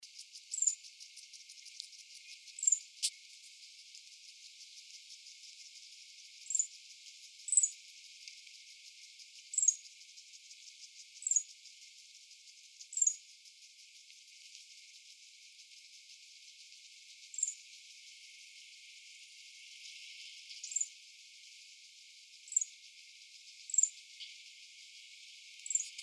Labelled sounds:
Pale-billed Flowerpecker (Dicaeum erythrorhynchos)
- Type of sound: call
- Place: Carambolim Lake, Goa, India
- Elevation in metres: 0
- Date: 2014-11-30 10:00